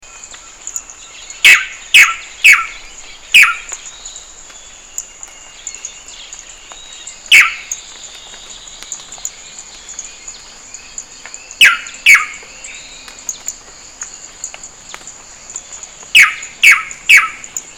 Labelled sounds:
Blue Manakin (Chiroxiphia caudata)
- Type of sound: call
- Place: Caraguatatuba, Paraibuna, São Paulo, Brazil
- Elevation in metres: 800
- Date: 2015-10-19 07:30